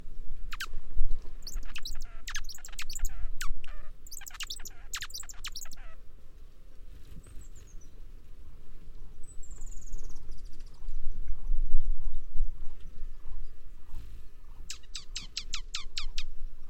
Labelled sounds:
Swallow-tailed Hummingbird (Eupetomena macroura)
- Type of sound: call
- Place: Botumirim, Minas Gerais, Brazil
- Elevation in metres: 950
- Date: 2018-07-03 07:30